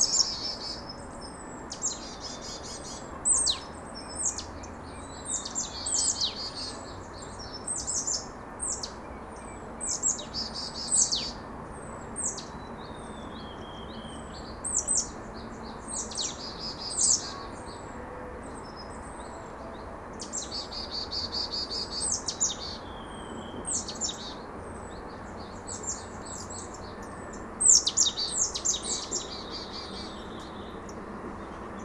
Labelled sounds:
Marsh Tit (Poecile palustris)
- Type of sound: call